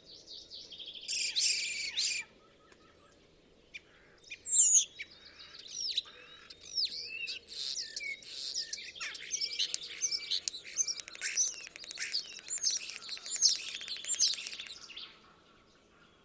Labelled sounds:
Common Starling (Sturnus vulgaris)
- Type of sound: song